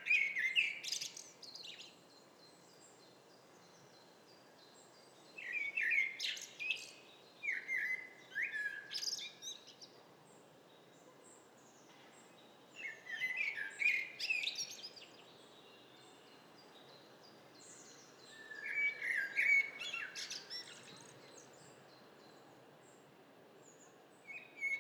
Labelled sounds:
Common Blackbird (Turdus merula)
- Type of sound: song